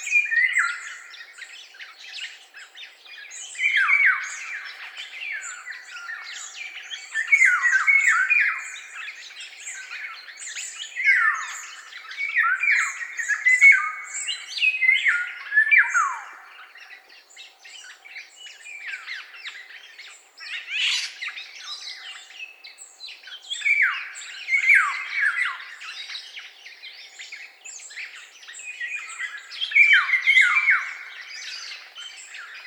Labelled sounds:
Eurasian Golden Oriole (Oriolus oriolus)